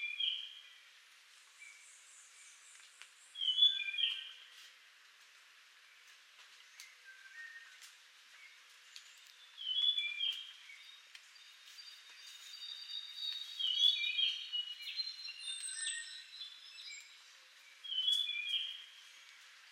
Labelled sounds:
White-breasted Wood Wren (Henicorhina leucosticta)
- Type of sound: song